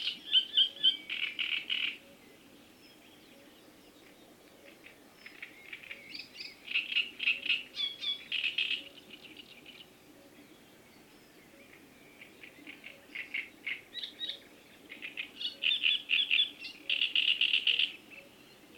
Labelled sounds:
Great Reed Warbler (Acrocephalus arundinaceus)
- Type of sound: song